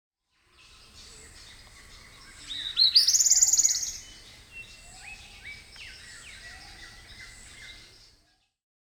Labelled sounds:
Yellow-breasted Boatbill (Machaerirhynchus flaviventer)
- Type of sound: song
- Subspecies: secundus
- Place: Julatten, Mareeba Shire, Queensland, Australia
- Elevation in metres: 440
- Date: 2020-01-15 09:30